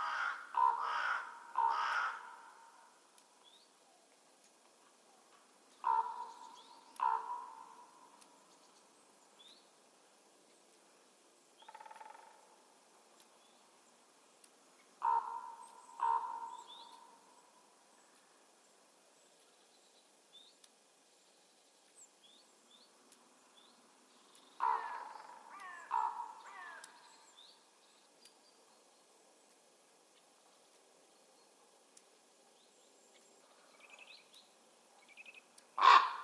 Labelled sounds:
Northern Raven (Corvus corax)
- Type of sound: call